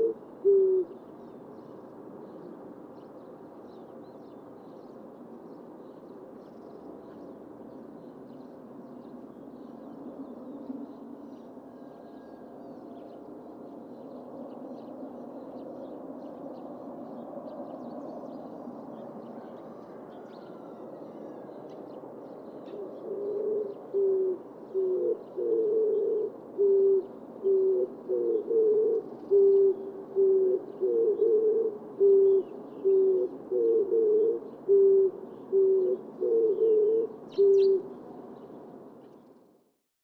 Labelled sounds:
Oriental Turtle Dove (Streptopelia orientalis)
- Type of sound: song